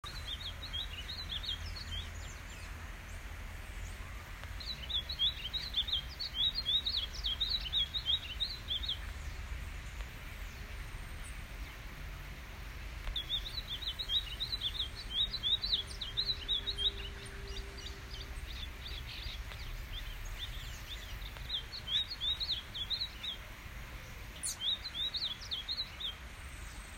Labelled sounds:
Grey Seedeater (Sporophila intermedia)
- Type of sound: call
- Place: Mariposario Bonita Farm, Dosquebradas, Risaralda, Colombia
- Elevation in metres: 1400
- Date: 2018-06-06 13:17